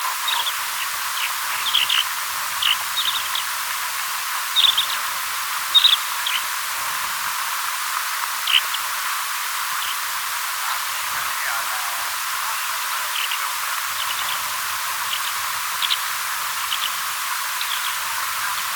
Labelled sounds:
Alpine Accentor (Prunella collaris)
- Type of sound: call, flight call
- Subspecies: collaris
- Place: Sesto, Bozen, Trentino-Alto Adige, Italy
- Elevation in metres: 2300
- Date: 2017-08-31 15:00
- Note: calls and flight calls given by two birds, some white noise because of relatively long distance to birds (50 m)